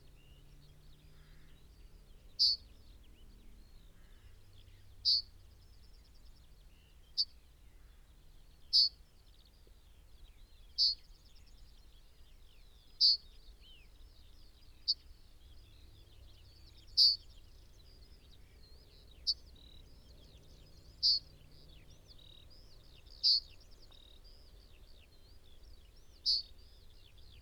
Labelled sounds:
Yellowhammer (Emberiza citrinella)
- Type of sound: call